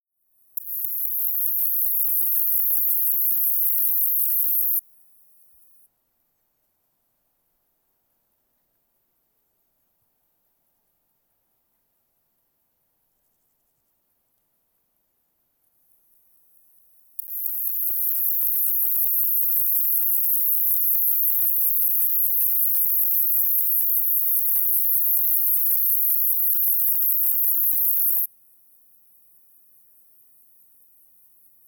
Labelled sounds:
Fat-bellied Saddle Bush-cricket (Pycnogaster jugicola)
- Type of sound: calling song
- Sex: male
- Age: adult
- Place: Puerto de la Fuenfria, Revenga, Segovia, Castilla y León, Spain
- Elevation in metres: 1800
- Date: 2017-07-13 18:45
- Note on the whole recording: Temperature unknown. dr100 mkIII + me66